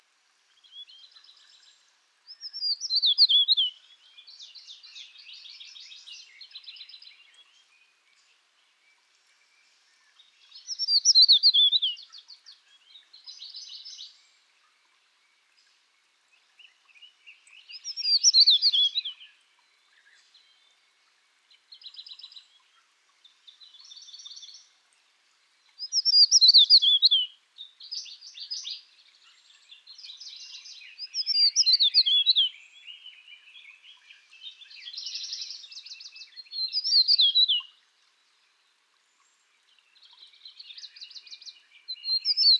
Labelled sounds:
Grey Bush Chat (Saxicola ferreus)
- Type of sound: call, song
- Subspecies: haringtoni
- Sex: male
- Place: Zhangjiajie, Hunan, China
- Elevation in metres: 1615
- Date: 2010-06-04 12:00
- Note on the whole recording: Dry agricultural edge in degraded shrubland. Normalised, NR, 12dB HP at 1500Hz